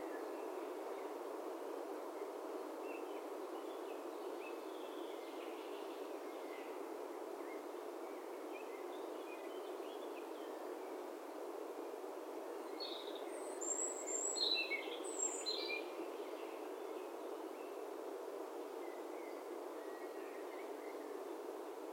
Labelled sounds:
European Robin (Erithacus rubecula)
- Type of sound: song